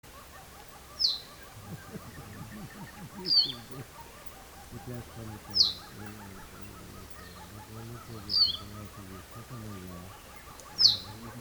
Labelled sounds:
Common Reed Bunting (Emberiza schoeniclus)
- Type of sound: call, song
- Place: Gornomariyskiy Rayon, Mari El Republic, Russian Federation
- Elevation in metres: 60
- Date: 2018-05-12 05:30